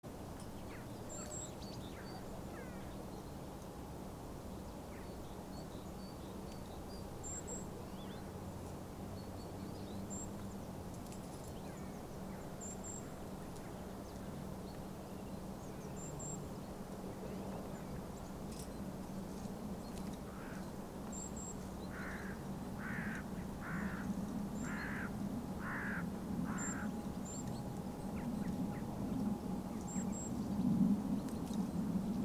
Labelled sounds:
Goldcrest (Regulus regulus)
- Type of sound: call
- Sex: female
- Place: Cheboksary, gorod Cheboksary, Республика Чувашская - Чувашия, Russian Federation
- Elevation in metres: 190
- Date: 2018-01-19 09:30